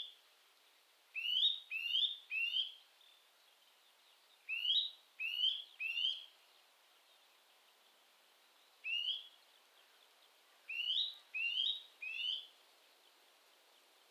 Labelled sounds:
Eurasian Nuthatch (Sitta europaea)